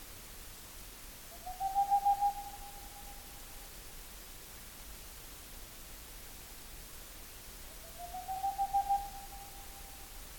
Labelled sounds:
Boreal Owl (Aegolius funereus)
- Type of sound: song